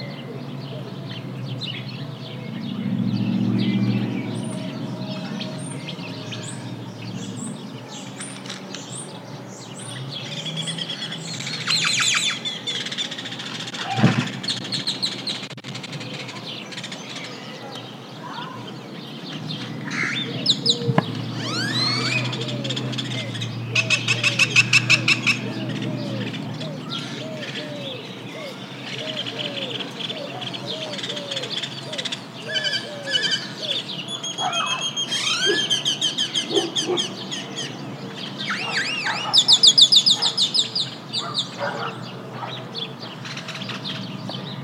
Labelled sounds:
Great-tailed Grackle (Quiscalus mexicanus)
- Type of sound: song